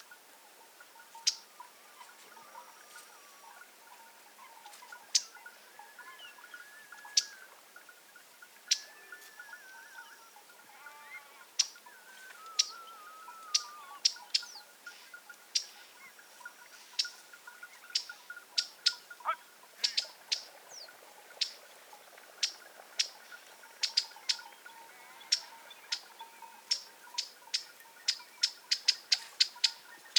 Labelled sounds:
Cetti's Warbler (Cettia cetti)
- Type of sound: call